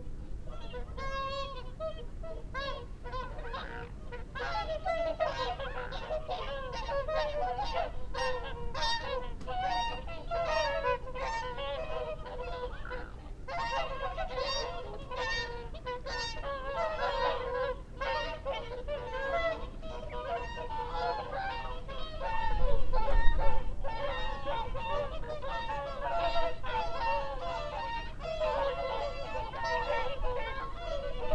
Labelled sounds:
Whooper Swan (Cygnus cygnus)